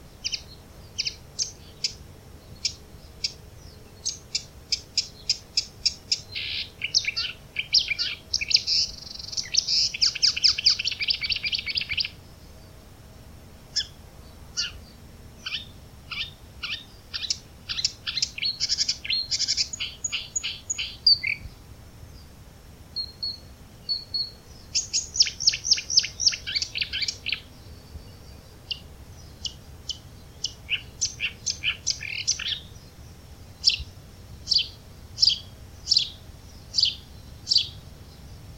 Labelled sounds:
Marsh Warbler (Acrocephalus palustris)
- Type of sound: song